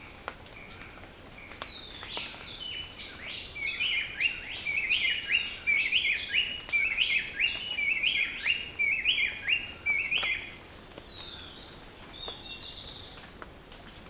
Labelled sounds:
Grey-breasted Wood Wren (Henicorhina leucophrys)
- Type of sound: song
- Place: Finca Buenos Aires, Vereda Los Alpes, Recetor, Casanare, Colombia
- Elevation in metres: 2050
- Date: 2015-04-13 06:30